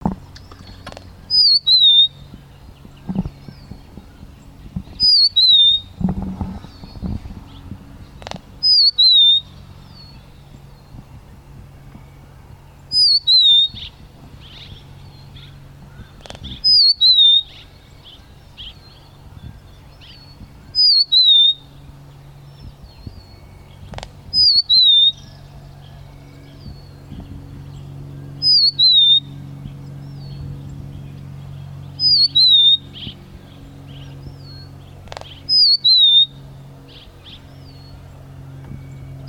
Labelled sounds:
Rufous-naped Lark (Mirafra africana)
- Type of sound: call
- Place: Waveren near Bultfontein rd, Bloemfontein, Free State, South Africa
- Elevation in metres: 1300
- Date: 2022-01-29 10:30